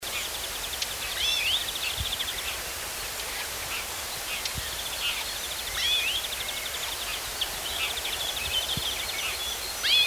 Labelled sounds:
European Greenfinch (Chloris chloris)
- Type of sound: call
- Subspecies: chloris
- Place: Hallands Väderö, Sweden
- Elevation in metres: 10
- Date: 2016-05-18 12:03